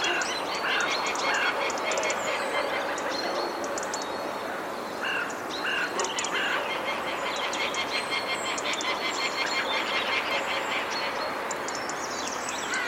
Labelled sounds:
Peregrine Falcon (Falco peregrinus)
- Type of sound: alarm call